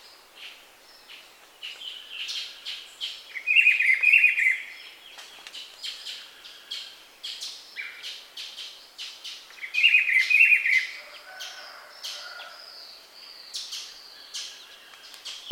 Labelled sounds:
Rufous-browed Peppershrike (Cyclarhis gujanensis)
- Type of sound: song